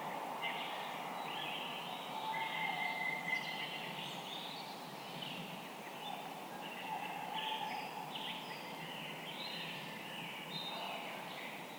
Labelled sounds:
Tawny Owl (Strix aluco)